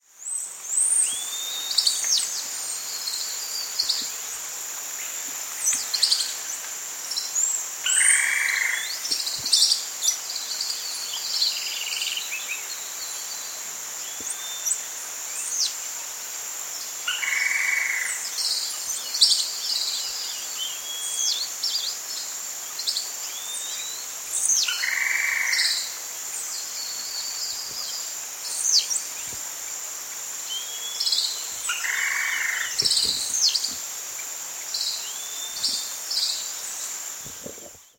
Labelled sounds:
Common Tody-Flycatcher (Todirostrum cinereum)
- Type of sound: song
- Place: Roura, Beauséjour, French Guiana
- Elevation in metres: 110
- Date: 2019-05-19 10:30